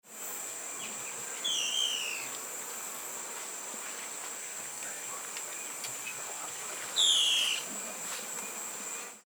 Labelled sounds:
Black-spotted Bare-eye (Phlegopsis nigromaculata)
- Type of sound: call
- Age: adult
- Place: Pantiacolla Lodge, Madre de Dios, Peru
- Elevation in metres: 420
- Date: 2019-09-28 11:32